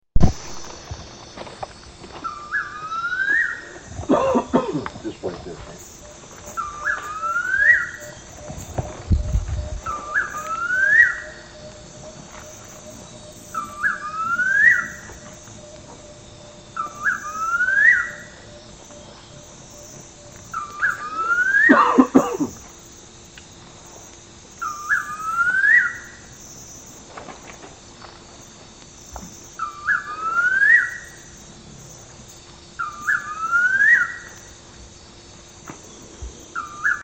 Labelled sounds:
Silky-tailed Nightjar (Antrostomus sericocaudatus)
- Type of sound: song
- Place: Manu Wildlife Centre, Madre de Dios, Peru
- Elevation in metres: 320